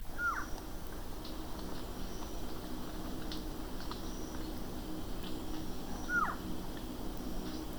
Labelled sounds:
Amazonian Antshrike (Thamnophilus amazonicus)
- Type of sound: call
- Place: Tabajos tracks, Sao Gabriel da Cachoeira, Amazonas, Brazil
- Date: 2006-07-20 08:00
- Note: ID certainty 100%. (Archiv. tape 392 side B track 11 seq. A)